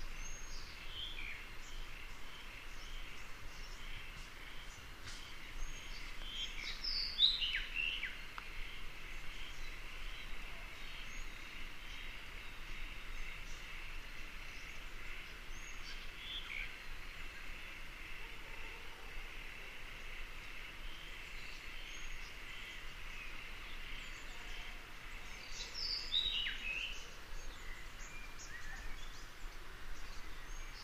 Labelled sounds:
Brown Thornbill (Acanthiza pusilla)
- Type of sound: song